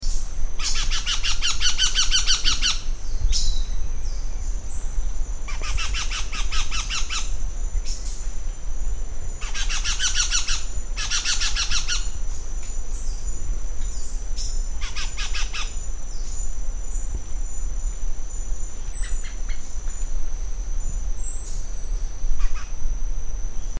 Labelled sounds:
Carmiol's Tanager (Chlorothraupis carmioli)
- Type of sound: call
- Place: Ibe Igar Trail, Nusagandi, Panama Province, Panama
- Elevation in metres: 400
- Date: 2011-09-12 12:20